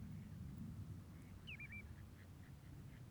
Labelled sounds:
Common Redshank (Tringa totanus)
- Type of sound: call
- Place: Gmina Rydzyna (near Dąbcze), leszczyński, wielkopolskie, Poland
- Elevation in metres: 90
- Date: 2019-08-18 04:05